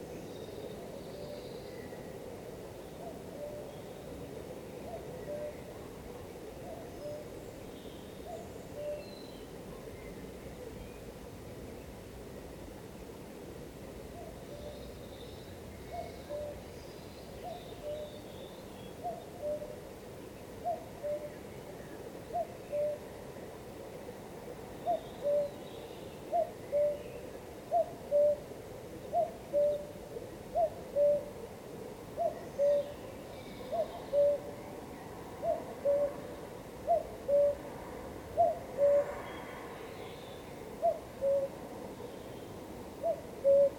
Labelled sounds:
Common Cuckoo (Cuculus canorus)
- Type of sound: flight call, nocturnal flight call, song
- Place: Great Britain (near Meppershall), Central Bedfordshire, England, United Kingdom
- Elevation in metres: 70
- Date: 2019-05-06 04:27
- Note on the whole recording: No modification to recording. Presumed flight call/song, as volume increases during recording then fades. Nocturnal flight call tag added, as this was 1 hour before sunrise